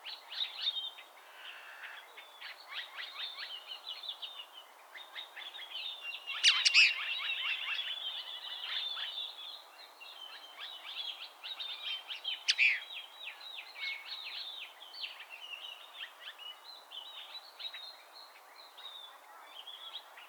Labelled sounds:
Cassin's Kingbird (Tyrannus vociferans)
- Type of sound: call